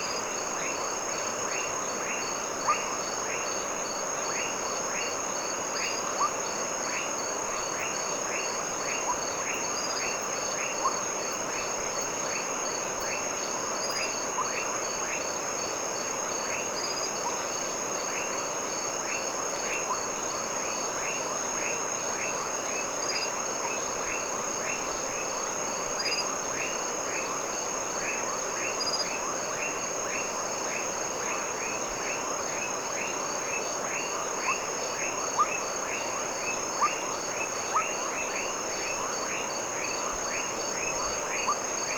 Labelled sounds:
Pauraque (Nyctidromus albicollis)
- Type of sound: call